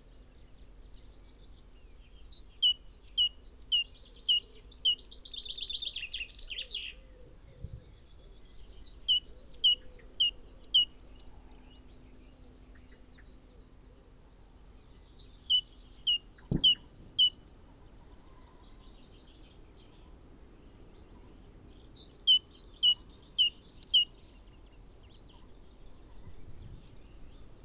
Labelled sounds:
Great Tit (Parus major)
- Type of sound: song